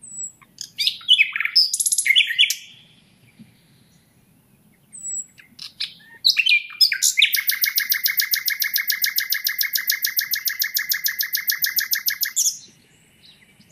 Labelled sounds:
Common Nightingale (Luscinia megarhynchos)
- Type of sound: song